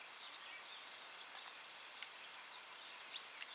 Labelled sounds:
Western Yellow Wagtail (Motacilla flava)
- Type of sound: flight call
- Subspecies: flavissima
- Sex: female
- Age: adult
- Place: Tudeils, Corrèze, Nouvelle-Aquitaine, France
- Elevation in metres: 280
- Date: 2020-05-17 07:22